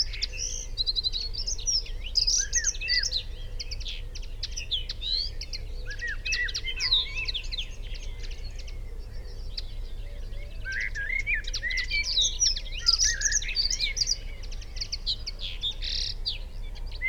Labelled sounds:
Common Linnet (Linaria cannabina)